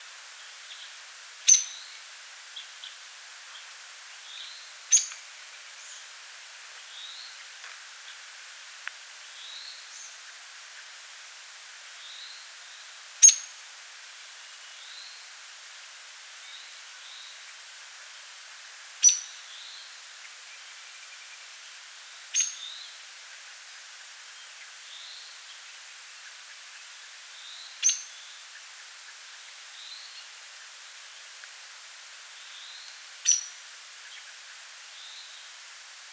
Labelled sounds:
Strickland's Woodpecker (Leuconotopicus stricklandi)
- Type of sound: call
- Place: Parque las maravillas, Ciudad de México, Mexico
- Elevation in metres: 3000
- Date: 2020-10-17 07:00
- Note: Mic parabólico MA1Len 13" en Tascam DR40X